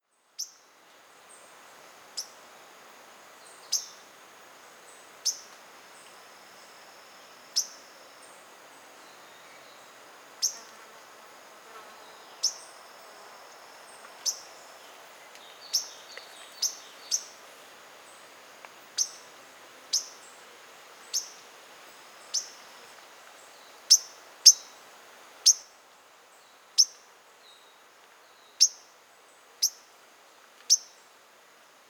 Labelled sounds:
Sulawesi Bush Warbler (Locustella castanea)
- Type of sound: call
- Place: Gunung Mahawu, Minahasa, North Sulawesi, Indonesia
- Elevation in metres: 1300
- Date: 2023-07-26 10:18